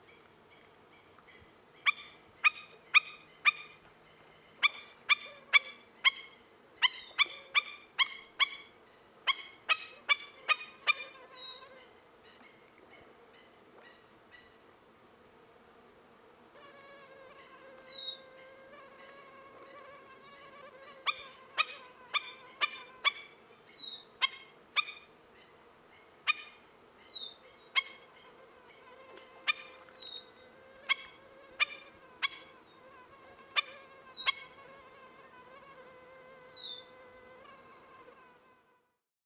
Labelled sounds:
Black-necked Stilt (Himantopus mexicanus)
- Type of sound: call